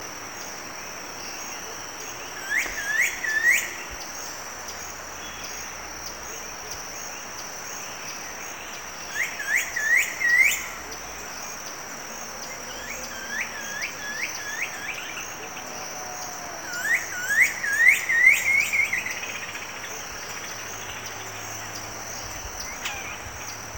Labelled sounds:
Northern Barred Woodcreeper (Dendrocolaptes sanctithomae)
- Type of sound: song
- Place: Palenque ruins, Chiapas, Mexico
- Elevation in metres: 50
- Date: 1998-11-21 07:00
- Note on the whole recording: ID certainty 100%. (Archiv. tape 70 side B track 15 seq. A)